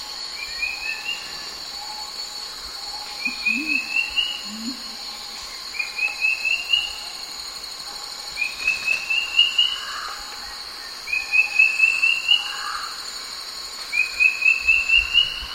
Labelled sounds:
Square-tailed Drongo-Cuckoo (Surniculus lugubris)
- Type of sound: song
- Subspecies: brachyurus
- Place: Bakalalan, Sarawak, Borneo, Malaysia
- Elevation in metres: 1100
- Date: 2015-04-04 09:00